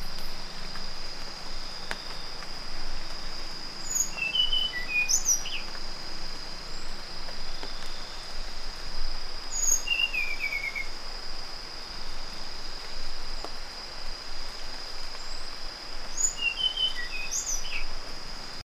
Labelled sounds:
Sulawesi Blue Flycatcher (Cyornis omissus)
- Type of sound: song